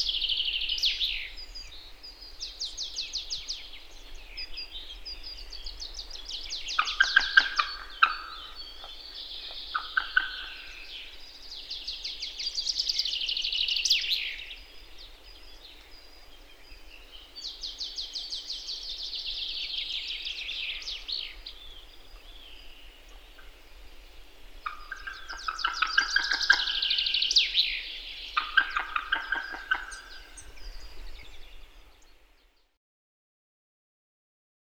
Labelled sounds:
White-tailed Eagle (Haliaeetus albicilla)